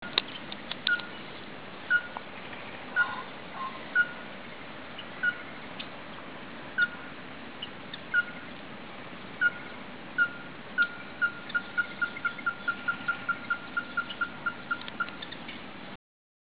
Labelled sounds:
Ruddy-breasted Crake (Zapornia fusca)
- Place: Dalian, China
- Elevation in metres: 20